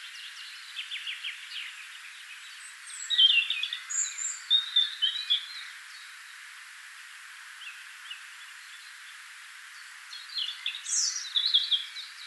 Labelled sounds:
European Robin (Erithacus rubecula)
- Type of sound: song